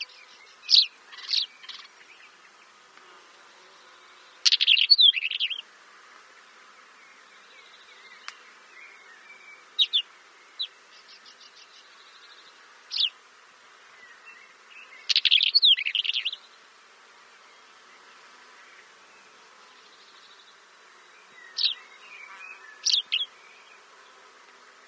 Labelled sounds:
Western Black-eared Wheatear (Oenanthe hispanica)
- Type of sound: song